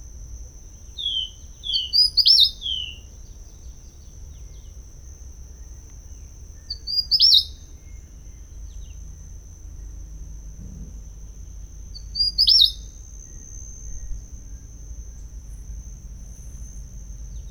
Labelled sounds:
Isthmian Wren (Cantorchilus elutus)
- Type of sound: song